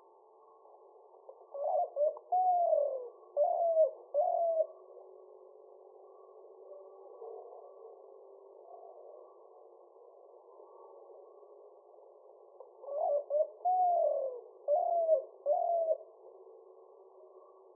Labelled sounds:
Spotted Dove (Spilopelia chinensis)